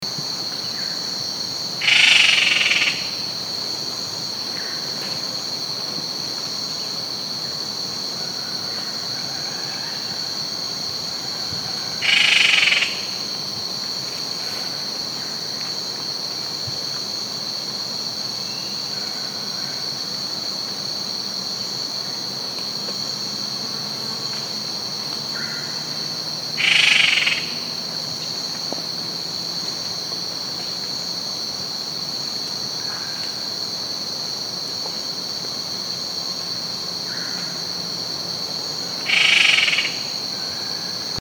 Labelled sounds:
Pale Cicadabird (Edolisoma ceramense)
- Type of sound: call
- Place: Seram: Trans-Seram Highway, just below pass towards Ambon, Indonesia
- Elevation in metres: 1100
- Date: 2012-08-26 09:30
- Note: Small group of birds high in one of the taller trees